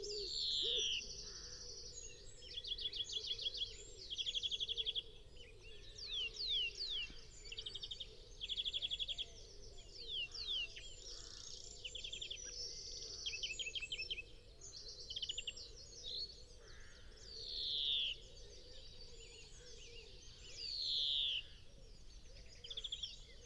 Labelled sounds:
European Greenfinch (Chloris chloris)
- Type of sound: song
- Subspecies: harrisoni
- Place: Ryedale District (near Helperthorpe), North Yorkshire, England, United Kingdom
- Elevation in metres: 80
- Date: 2023-04-17 06:01